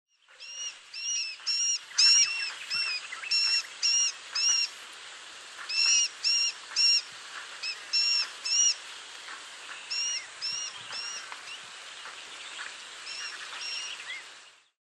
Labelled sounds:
Tawny-flanked Prinia (Prinia subflava)
- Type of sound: call
- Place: Kurisa Moya, Tzaneen, Limpopo, South Africa
- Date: 2013-02-04 17:00